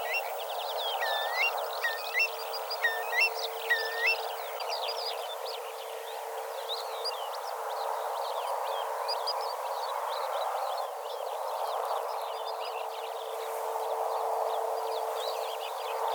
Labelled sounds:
Eurasian Curlew (Numenius arquata)
- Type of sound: call